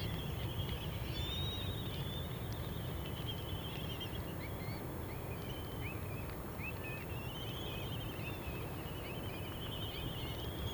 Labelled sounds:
Black-footed Albatross (Phoebastria nigripes)
- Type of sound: call